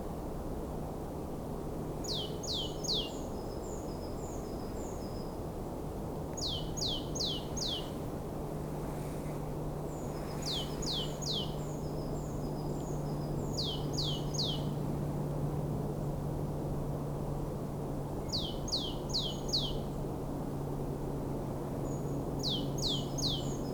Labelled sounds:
Great Tit (Parus major)